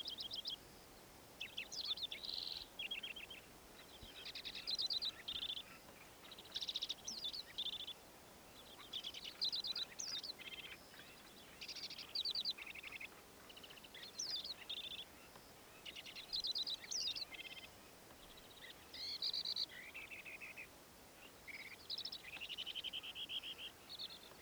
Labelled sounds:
Melodious Lark (Mirafra cheniana)
- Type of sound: call